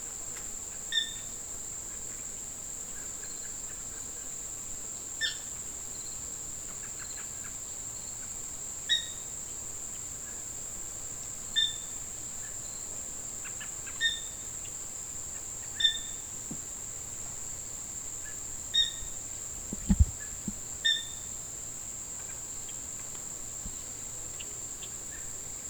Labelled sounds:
Sora (Porzana carolina)
- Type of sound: call